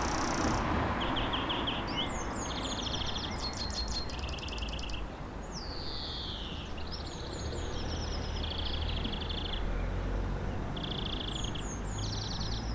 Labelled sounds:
European Greenfinch (Chloris chloris)
- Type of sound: song